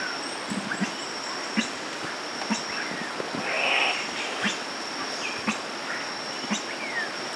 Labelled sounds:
Salvin's Curassow (Mitu salvini)
- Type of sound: call
- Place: Reserva Natural La Isla Escondida, Orito, Putumayo, Colombia
- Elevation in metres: 850
- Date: 2020-12-09 06:00